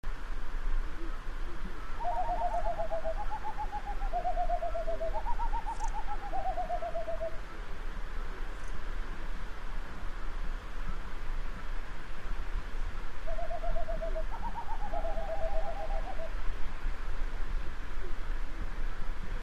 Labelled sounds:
White-throated Screech Owl (Megascops albogularis)
- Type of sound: duet, song
- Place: Bosque protector Pagaibamba, Chotas, Cajamarca, Peru
- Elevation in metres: 3000
- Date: 2008-08-17 18:38